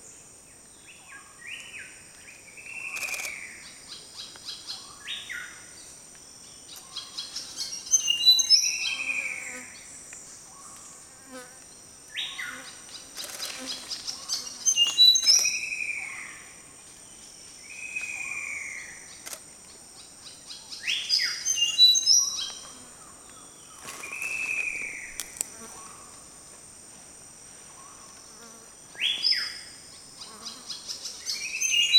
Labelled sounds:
Black Thicket Fantail (Rhipidura maculipectus)
- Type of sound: call